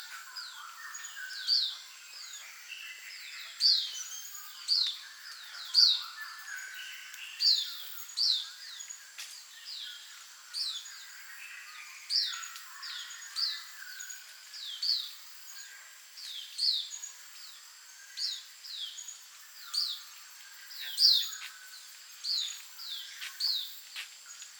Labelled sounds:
Swinhoe's White-eye (Zosterops simplex)
- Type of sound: call
- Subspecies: erwini
- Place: Pulau Ubin, near Noordin, Singapore
- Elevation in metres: 20
- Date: 2021-07-22 07:30